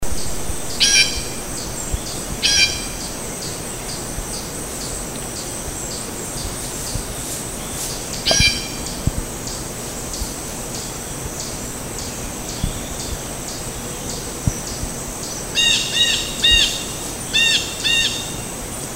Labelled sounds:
Blue Jay (Cyanocitta cristata)
- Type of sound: call
- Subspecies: cristata
- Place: Knoxville, Tennessee, United States
- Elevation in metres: 100
- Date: 2010-07-04
- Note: Tick note in the back ground is a Chipmonk